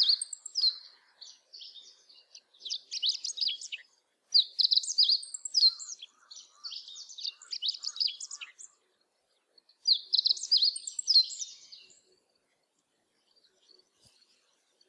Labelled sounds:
Meadow Bunting (Emberiza cioides)
- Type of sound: song